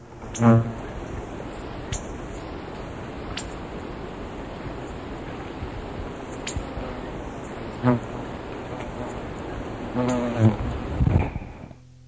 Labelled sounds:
Grey-hooded Bush Tanager (Cnemoscopus rubrirostris)
- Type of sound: song
- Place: Sumaco Camp 2, Orellana Province, Ecuador
- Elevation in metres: 2500
- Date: 2003-11-16 08:00